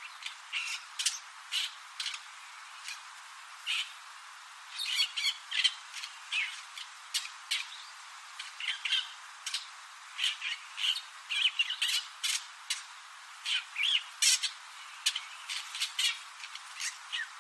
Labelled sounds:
Fork-tailed Drongo (Dicrurus adsimilis)
- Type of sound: song